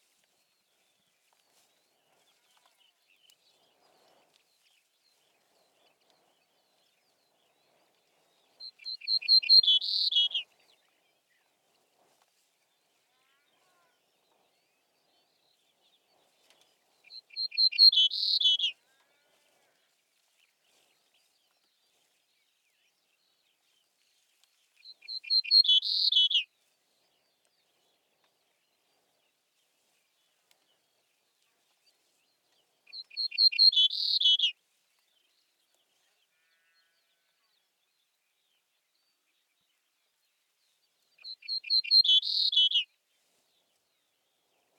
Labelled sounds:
Grey-necked Bunting (Emberiza buchanani)
- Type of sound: song